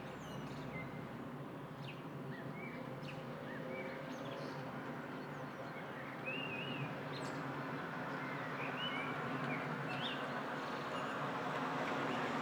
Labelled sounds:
Common Blackbird (Turdus merula)
- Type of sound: song